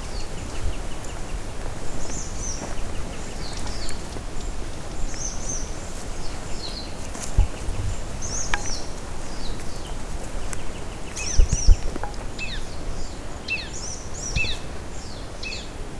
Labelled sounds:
Amani Sunbird (Hedydipna pallidigaster)
- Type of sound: call